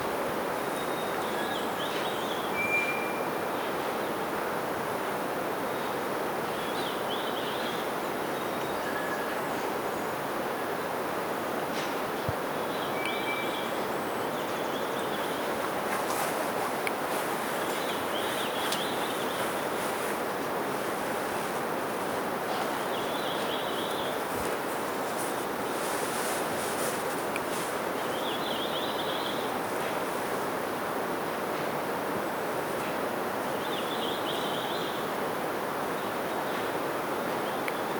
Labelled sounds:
White's Thrush (Zoothera aurea)
- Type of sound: song
- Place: Alishan Township, Chiayi County, Taiwan
- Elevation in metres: 3200
- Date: 2022-06-16 04:38
- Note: The whistling song switching between 2,400 Hz and 1,700 Hz